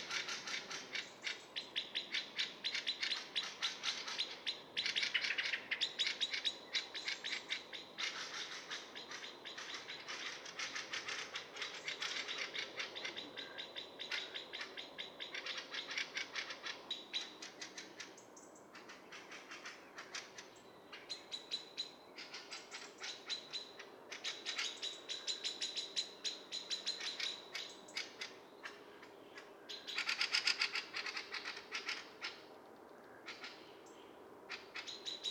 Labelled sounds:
Fieldfare (Turdus pilaris)
- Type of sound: alarm call